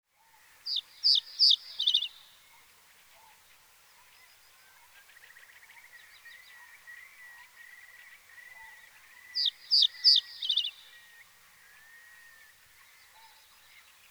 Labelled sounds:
Common Reed Bunting (Emberiza schoeniclus)
- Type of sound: song
- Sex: male
- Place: Östen, Västergötland, Sweden
- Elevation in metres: 70
- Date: 1966-04-28 00:00